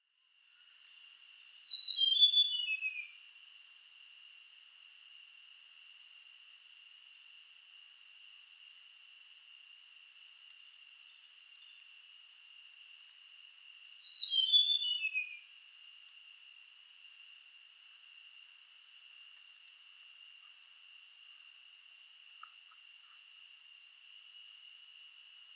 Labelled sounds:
Indochinese Blue Flycatcher (Cyornis sumatrensis)
- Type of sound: song
- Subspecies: indochina
- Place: Nakai Nam Theun reservoir, Khammouane, Laos
- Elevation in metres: 550
- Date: 2021-07-13 09:00
- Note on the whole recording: aka "Indochinese Blue Flycatcher". Same as XC663929